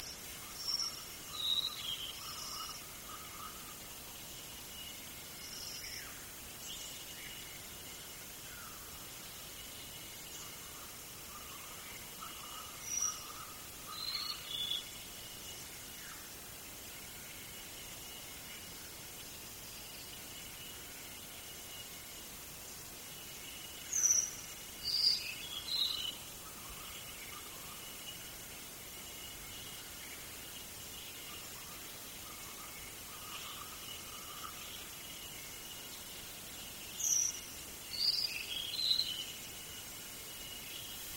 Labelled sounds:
Grey-chested Jungle Flycatcher (Cyornis umbratilis)
- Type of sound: song
- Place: Panti Bird Sanctuary, Johor, Malaysia
- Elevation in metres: 30
- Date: 2015-03-23 07:30